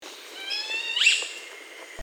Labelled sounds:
Uniform Woodcreeper (Hylexetastes uniformis)
- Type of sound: call
- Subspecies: uniformis
- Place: Cristalino Jungle Lodge, MT, Brazil
- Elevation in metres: 250
- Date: 2009-10-06 09:00